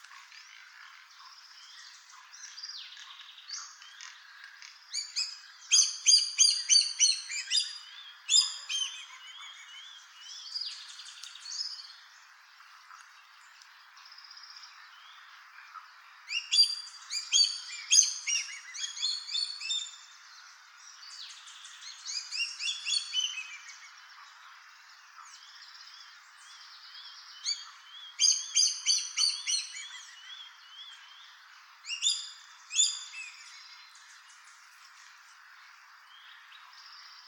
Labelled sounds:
Common Black Hawk (Buteogallus anthracinus)
- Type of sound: song